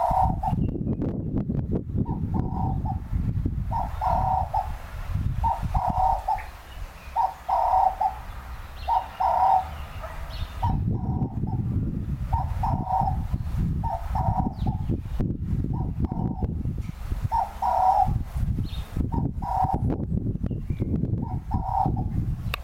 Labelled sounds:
Ring-necked Dove (Streptopelia capicola)
- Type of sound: call